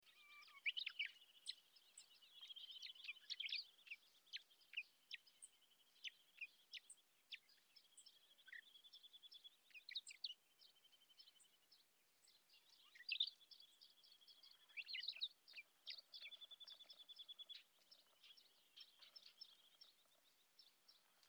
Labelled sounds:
Manchurian Bush Warbler (Horornis canturians)
- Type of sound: song
- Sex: male
- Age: adult
- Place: Hengsha Island, Shanghai, Shanghai, China
- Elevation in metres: 0
- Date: 2022-10-19 07:34